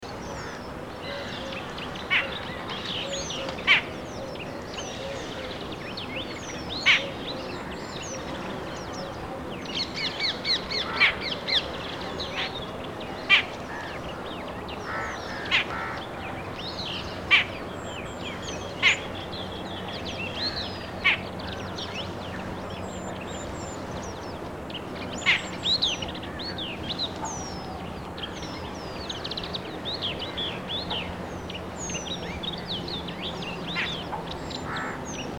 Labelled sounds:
White-crowned Penduline Tit (Remiz coronatus)
- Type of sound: call
- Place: Rajasthan, India
- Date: 1997-01-03
- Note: high-pitched seep calls of family party in tree